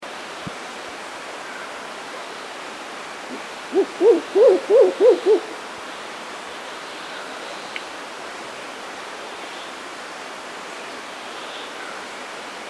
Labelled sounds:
Mottled Owl (Strix virgata)
- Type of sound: song
- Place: Serra do Gandarela, Rio Acima, Minas Gerais, Brazil
- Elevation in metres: 1200
- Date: 2012-07-01 06:07
- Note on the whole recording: Frogs and water noise in the background